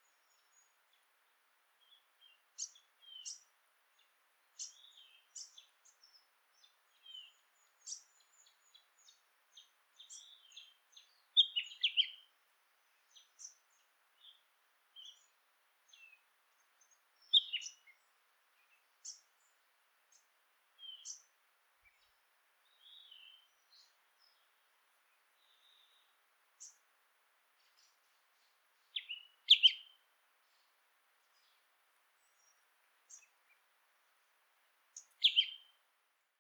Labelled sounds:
Striated Bulbul (Alcurus striatus)
- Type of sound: call